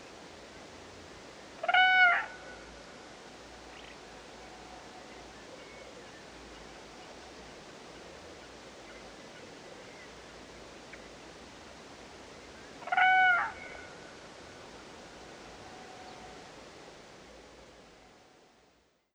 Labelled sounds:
Common Crane (Grus grus)